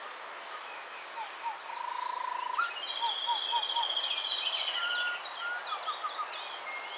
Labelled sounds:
Rufous-and-white Wren (Thryophilus rufalbus)
- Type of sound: song
- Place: Radisson Summit Hotel, Panamá, Panama
- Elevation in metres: 110
- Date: 2018-03-25 07:25
- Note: Recording lightly filtered